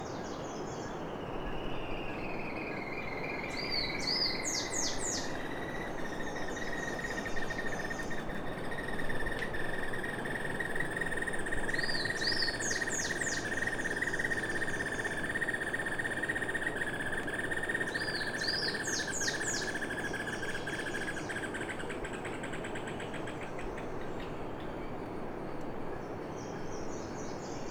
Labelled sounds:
Plain-brown Woodcreeper (Dendrocincla fuliginosa)
- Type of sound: song
- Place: Mindo, Pichincha, Ecuador
- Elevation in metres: 1200
- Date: 2011-04-23 06:28
- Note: sputtering song